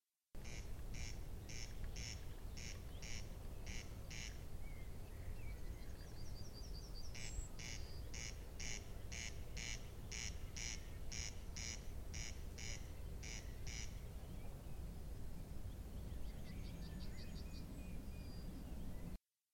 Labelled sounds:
Corn Crake (Crex crex)
- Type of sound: song
- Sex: male
- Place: Tübingen (near Dußlingen), Tübingen, Baden-Württemberg, Germany
- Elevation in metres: 440
- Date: 2015-05-22 20:30
- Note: singing during migration stopover; habitat: corn field